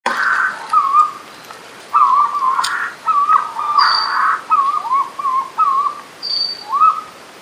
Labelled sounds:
Purple-throated Fruitcrow (Querula purpurata)
- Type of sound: song
- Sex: female, male
- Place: Estreito, Maranhão Fazenda Monte pio, Brazil
- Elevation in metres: 240
- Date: 2018-07-12 14:41